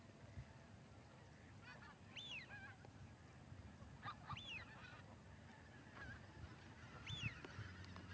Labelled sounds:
Eurasian Wigeon (Mareca penelope)
- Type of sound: call
- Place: Arrondissement Brugge (near Blankenberge), West-Vlaanderen, Vlaams Gewest, Belgium
- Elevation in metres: 0
- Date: 2022-11-12 17:40